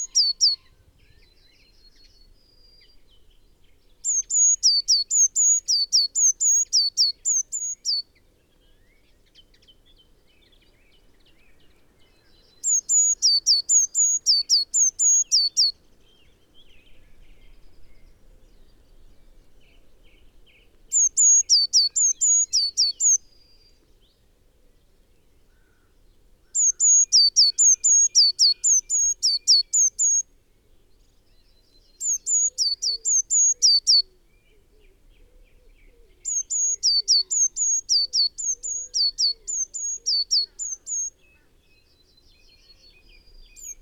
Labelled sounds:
Eurasian Blue Tit (Cyanistes caeruleus)
- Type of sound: call